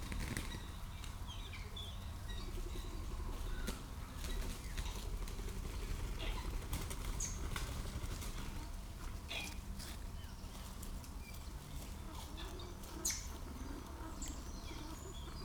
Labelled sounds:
Common Pheasant (Phasianus colchicus)